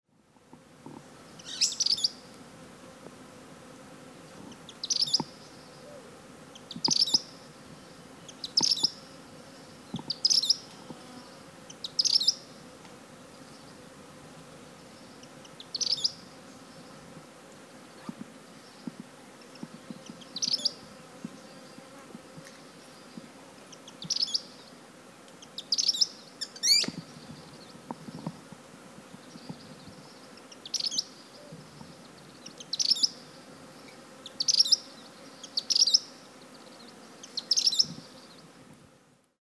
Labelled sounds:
Snowy-throated Kingbird (Tyrannus niveigularis)
- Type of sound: song
- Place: Zapotillo, Loja (5 km N of the town), Ecuador
- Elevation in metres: 300
- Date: 2015-07-13 07:00